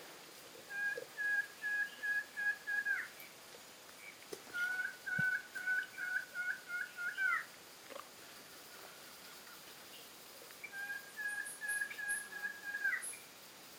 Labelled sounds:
Plain-winged Antshrike (Thamnophilus schistaceus)
- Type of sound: song
- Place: Sinop, Cascalheiras - Mato Grosso, Brazil
- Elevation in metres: 340
- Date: 2022-09-18 10:20